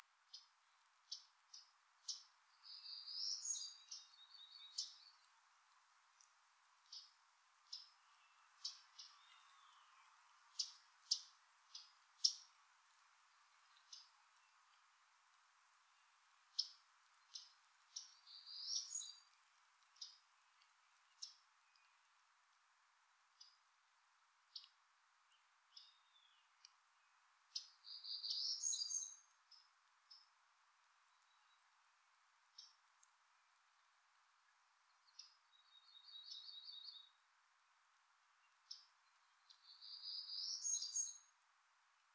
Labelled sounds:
Townsend's Warbler (Setophaga townsendi)
- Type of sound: song
- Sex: male
- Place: Haines Junction, Yukon, Canada
- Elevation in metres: 750
- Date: 2021-06-03 08:00